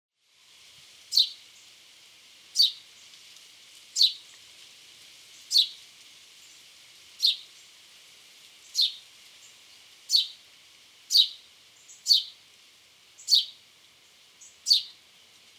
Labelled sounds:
House Sparrow (Passer domesticus)
- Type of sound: call
- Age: juvenile
- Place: Lori Wilson Park, Cocoa Beach, Brevard County, Florida, United States
- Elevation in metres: 0
- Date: 2014-04-23 09:07